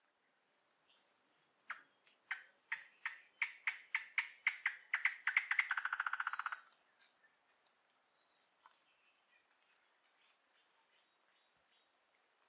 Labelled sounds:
Western Nicator (Nicator chloris)
- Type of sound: song
- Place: Libassa Ecolodge, Margibi, Liberia
- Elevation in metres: 10
- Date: 2016-10-02 10:00
- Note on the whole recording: Singing at start of recording, 01:00 and 01:15. Same bird as XC336792